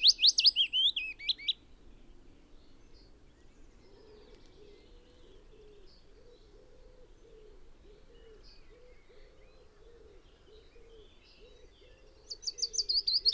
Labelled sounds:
Willow Warbler (Phylloscopus trochilus)
- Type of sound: song